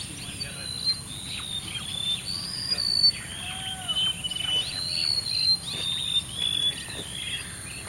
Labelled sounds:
Golden-bellied Gerygone (Gerygone sulphurea)
- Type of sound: song
- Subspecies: sulphurea
- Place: Kuala Gula, Krian, Perak, Malaysia
- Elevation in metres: 0
- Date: 2013-09-02 08:30